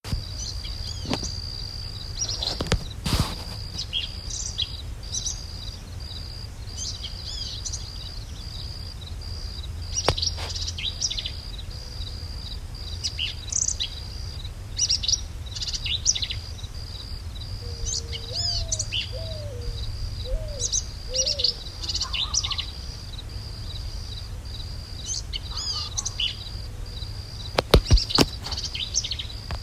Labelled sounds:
Black-capped Vireo (Vireo atricapilla)
- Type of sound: song
- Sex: male
- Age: adult
- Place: Blair, Taylor County, Texas, United States
- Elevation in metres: 650
- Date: 2021-05-06 20:00
- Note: Amplified. Changed from MP4 to MP3 On a bridge over a creek branch. The singing white-eyed vireo is nearly as prominent are the black-capped vireo